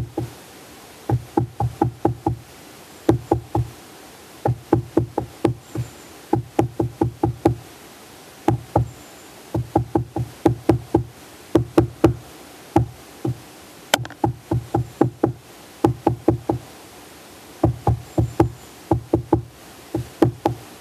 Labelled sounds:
Black Woodpecker (Dryocopus martius)
- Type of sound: drumming